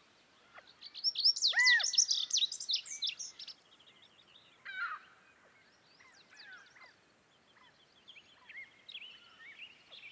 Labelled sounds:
Lazuli Bunting (Passerina amoena)
- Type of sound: song